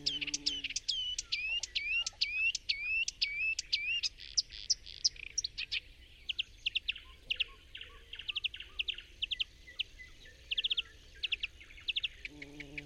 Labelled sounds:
Marsh Warbler (Acrocephalus palustris)
- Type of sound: song